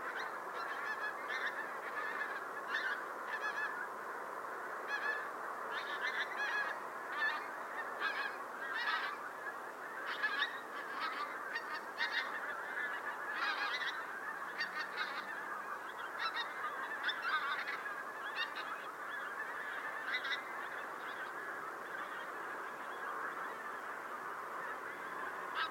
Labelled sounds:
Pink-footed Goose (Anser brachyrhynchus)
- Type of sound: nocturnal flight call